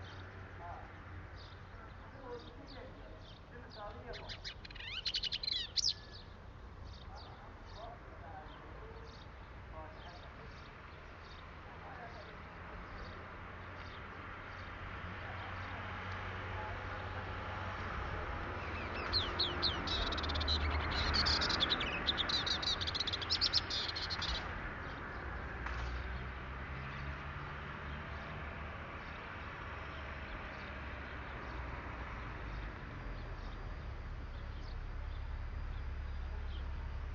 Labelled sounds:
Sykes's Warbler (Iduna rama)
- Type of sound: song